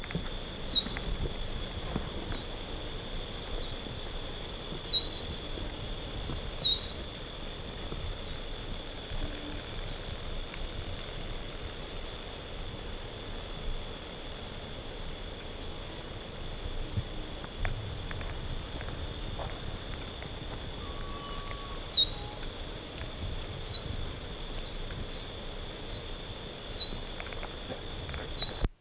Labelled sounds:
Spot-tailed Nightjar (Hydropsalis maculicaudus)
- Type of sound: call
- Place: Noel Kempff Mercado National Park, Los Fierros, Bolivia
- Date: 2002-11-03 18:35
- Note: Distance to mike: 30 m. series of high pitched calls. Habitat: Evergreen lowland forest, Terra firme forest, Natural clearings/tree falls in primary forest. Ref: NKM04A